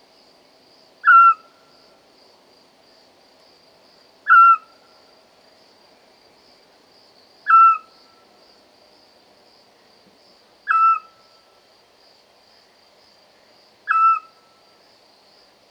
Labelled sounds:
Eurasian Scops Owl (Otus scops)
- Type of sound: song